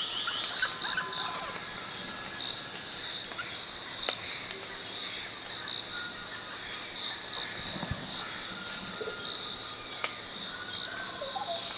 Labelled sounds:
Rose-breasted Chat (Granatellus pelzelni)
- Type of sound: song